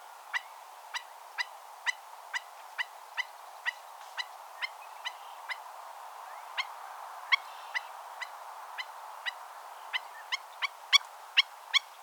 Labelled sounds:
Black-necked Stilt (Himantopus mexicanus)